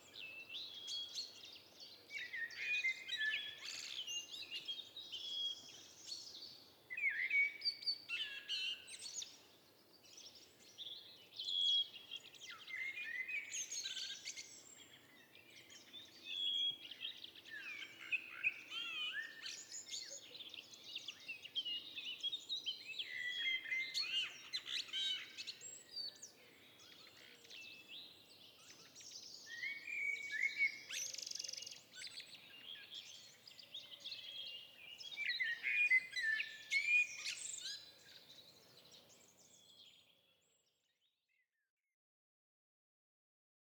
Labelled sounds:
Common Blackbird (Turdus merula)
- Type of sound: song